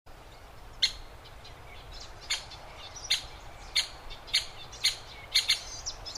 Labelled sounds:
Great Spotted Woodpecker (Dendrocopos major)
- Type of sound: alarm call, drumming
- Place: parque de las corchuelas, dos hermanas, sevilla, andalucía, Spain
- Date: 2015-05-04